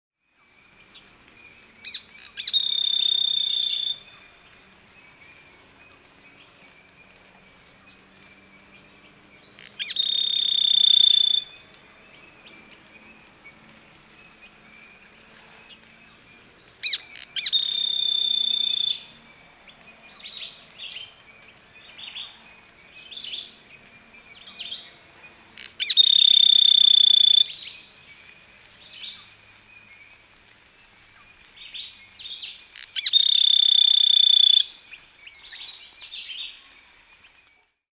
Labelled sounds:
Chestnut-throated Apalis (Apalis porphyrolaema)
- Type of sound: song
- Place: Ruhija, Bwindi Impenetrable Forest, Kisoro, Western Region, Uganda
- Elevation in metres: 2400
- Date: 2018-07-30 18:40
- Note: Songs from a bird moving at mid-height in tall and brushy roadside secondary growth